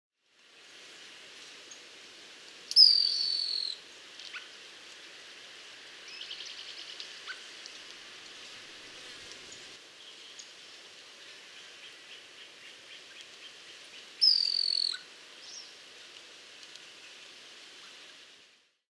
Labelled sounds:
Plain Inezia (Inezia inornata)
- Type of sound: call
- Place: Taco Pozo, Chaco, Argentina
- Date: 2013-10-22 07:00